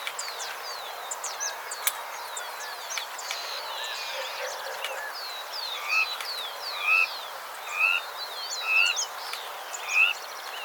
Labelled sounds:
Dusky Tapaculo (Scytalopus fuscus)
- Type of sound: call
- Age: adult
- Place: San Antonio (near San Juan de Llolleo), San Antonio, Valparaíso, Chile
- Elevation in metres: 30
- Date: 2023-11-06 10:00
- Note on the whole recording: Vocalizations from single individual